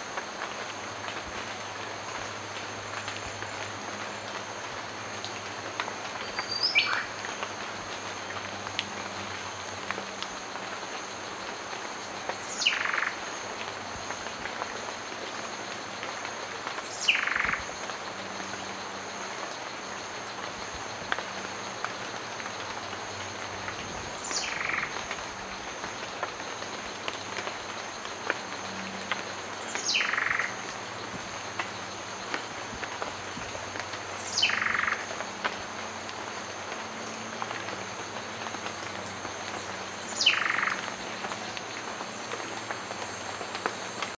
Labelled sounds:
Bay Wren (Cantorchilus nigricapillus)
- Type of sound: call